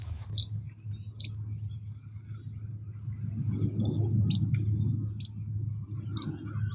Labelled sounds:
Spotted Bush Warbler (Locustella thoracica)
- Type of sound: song
- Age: adult
- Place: North 24 Parganas (near Kolkata), Presidency Division, West Bengal, India
- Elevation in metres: 10
- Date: 2023-03-22 16:30